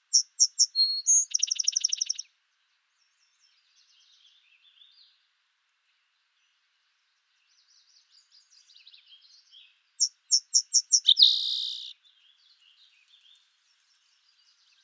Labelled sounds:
Song Sparrow (Melospiza melodia)
- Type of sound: song